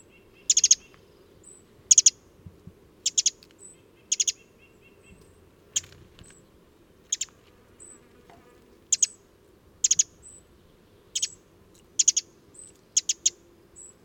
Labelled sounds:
Pacific Wren (Troglodytes pacificus)
- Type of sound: call